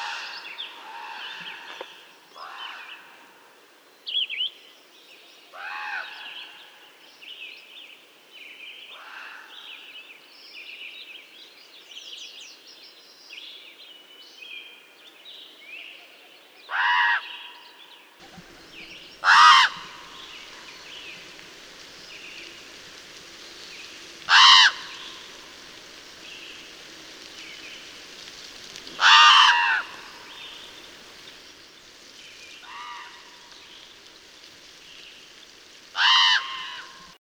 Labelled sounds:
Northern Raven (Corvus corax)
- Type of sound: call